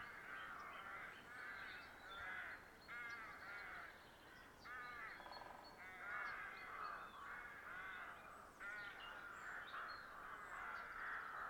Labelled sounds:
Rook (Corvus frugilegus)
- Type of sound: call